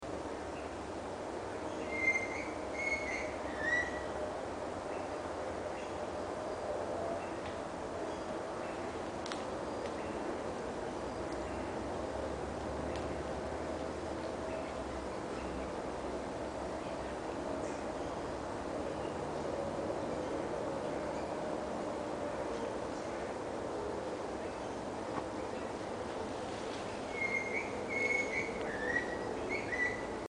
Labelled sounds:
Blue-bellied Parrot (Triclaria malachitacea)
- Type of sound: song
- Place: Garuva, Santa Catarina, Brazil
- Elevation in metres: 400
- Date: 2010-06-08 16:15
- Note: Low voice, just for record